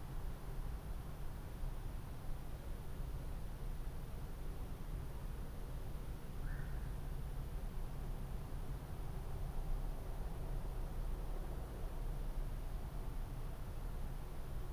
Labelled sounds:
Black-crowned Night Heron (Nycticorax nycticorax)
- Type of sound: flight call